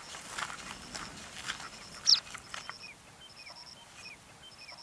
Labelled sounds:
Tawny Pipit (Anthus campestris)
- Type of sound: flight call
- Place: Balachod Nani, Kutch, Gujarat, India
- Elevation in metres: 130
- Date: 2012-02-17 18:30
- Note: One bird flying away over flat, open fields